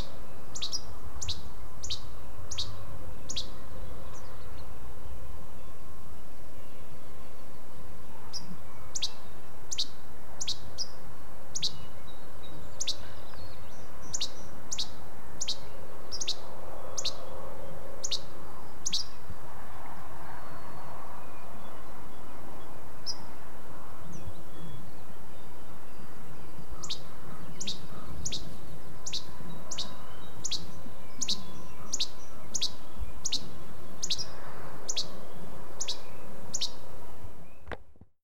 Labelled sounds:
Least Flycatcher (Empidonax minimus)